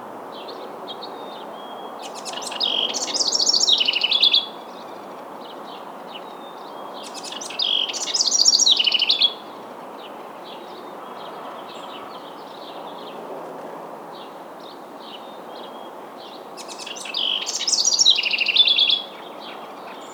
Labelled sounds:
House Wren (Troglodytes aedon)
- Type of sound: call